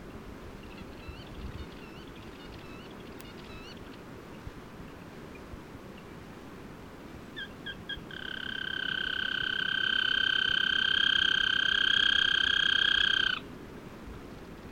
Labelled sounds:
Paramo Tapaculo (Scytalopus opacus)
- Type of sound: song